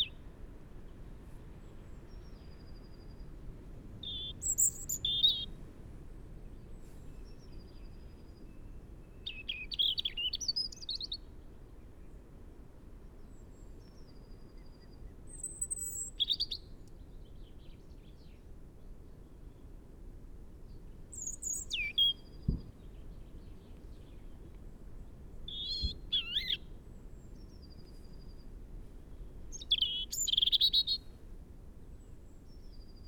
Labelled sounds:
European Robin (Erithacus rubecula)
- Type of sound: song